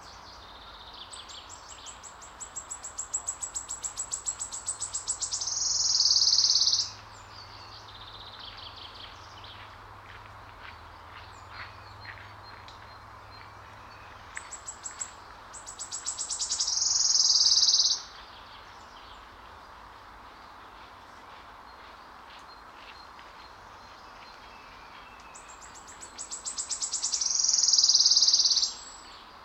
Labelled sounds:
Wood Warbler (Phylloscopus sibilatrix)
- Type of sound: song